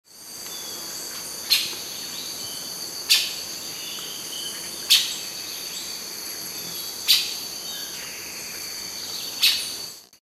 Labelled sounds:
Chestnut-crowned Gnateater (Conopophaga castaneiceps)
- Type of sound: call
- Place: Wildsumaco, 5km NW Guagua Sumaco, Napo, Ecuador
- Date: 2010-10-14